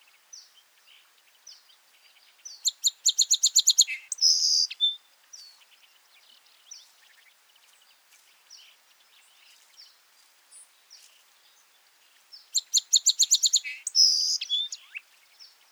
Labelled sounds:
Song Sparrow (Melospiza melodia)
- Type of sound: song